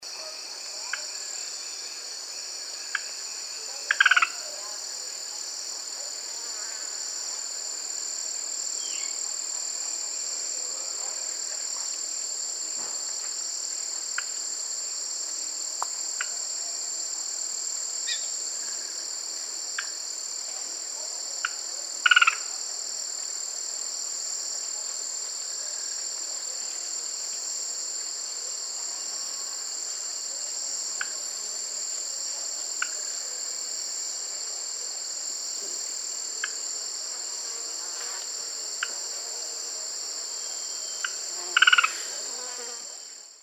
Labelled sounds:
Rusty-fronted Tody-Flycatcher (Poecilotriccus latirostris)
- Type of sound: call, song
- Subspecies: caniceps
- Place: Rio Javarí, AM. Reserva Natural Palmarí, Brazil
- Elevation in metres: 80
- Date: 2003-09-21 10:00